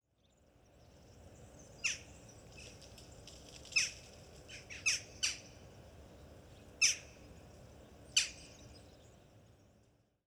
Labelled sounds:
Western Jackdaw (Coloeus monedula)
- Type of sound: flight call
- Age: adult
- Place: El Tarragonès (near Vila-seca), Tarragona, Catalunya, Spain
- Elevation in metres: 30
- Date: 2024-03-13 10:05
- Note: Flock of five birds